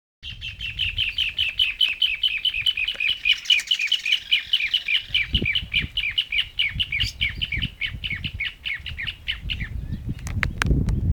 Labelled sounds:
Pale-legged Hornero (Furnarius leucopus)
- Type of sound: song
- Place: Pé da Serra da corcunda do camelo no riacho do Minador-Pão de Açúcar-Alagoas-Brasil, Brazil
- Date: 2012-03-20 13:07
- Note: gravado no pé da serra corcunda de camelo no riacho do Minador-Pão de Açúcar-Alagoas-Brasil